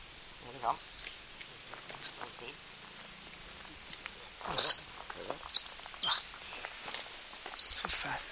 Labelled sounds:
Olive-headed Lorikeet (Trichoglossus euteles)
- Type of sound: call, flight call
- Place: Pantar Island, near Bagang, Indonesia
- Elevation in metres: 80
- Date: 2014-10-09 15:30